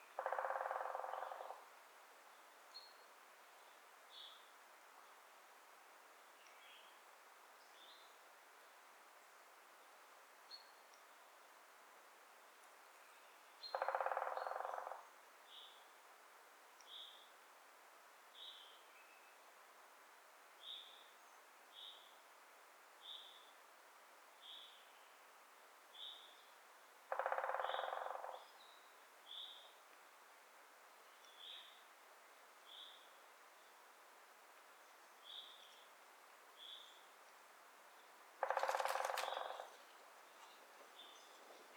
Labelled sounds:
White-backed Woodpecker (Dendrocopos leucotos)
- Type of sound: drumming
- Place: Bieszczadzki NP, Powiat bieszczadzki, Podkarpackie, Poland
- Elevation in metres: 700
- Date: 2020-04-27 12:45